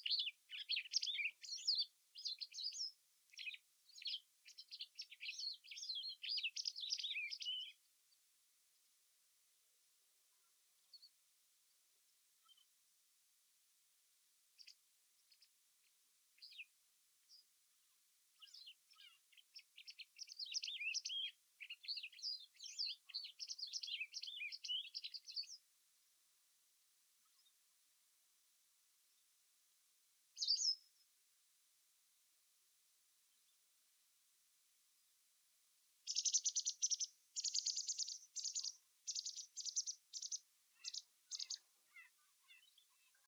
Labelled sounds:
White Wagtail (Motacilla alba)